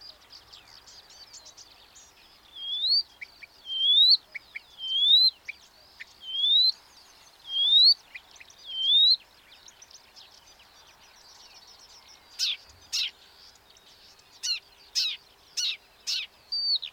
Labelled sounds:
Blyth's Reed Warbler (Acrocephalus dumetorum)
- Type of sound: song